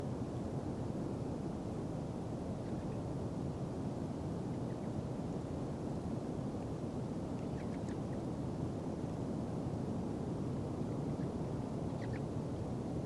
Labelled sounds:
Fieldfare (Turdus pilaris)
- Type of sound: flight call
- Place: Barleycove, County Cork, Ireland
- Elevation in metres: 0
- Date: 2022-12-12 07:30